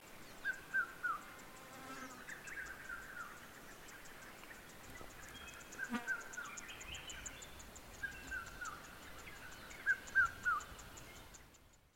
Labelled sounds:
Red-chested Cuckoo (Cuculus solitarius)
- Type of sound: song
- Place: Nyonié, Estuaire, Gabon
- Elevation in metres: 70
- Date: 2019-08-31 11:00
- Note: Secondary forest patch